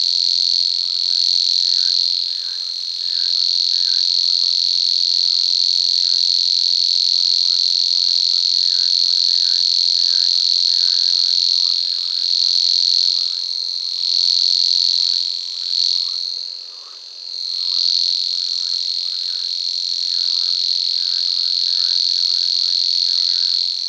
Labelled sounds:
Savi's Warbler (Locustella luscinioides)
- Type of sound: song